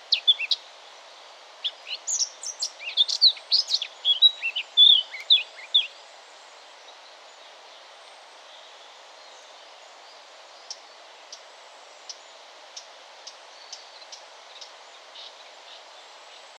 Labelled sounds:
Eurasian Blackcap (Sylvia atricapilla)
- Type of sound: song